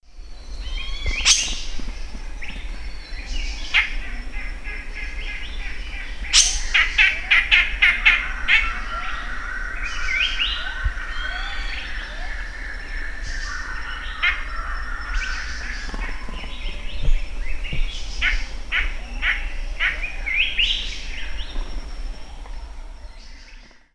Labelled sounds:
White-throated Bulbul (Alophoixus flaveolus)
- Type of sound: call, song
- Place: Thi Nuey Station, Thung Yai Naresuan Wildlife Sanctuary, Thailand
- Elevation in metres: 800
- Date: 2015-04-15 08:00